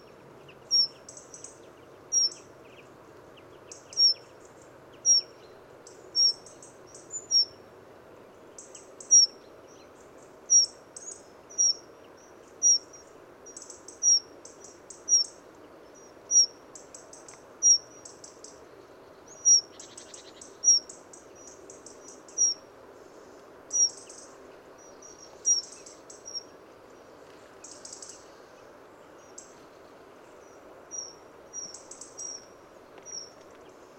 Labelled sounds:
Dunnock (Prunella modularis)
- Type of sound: call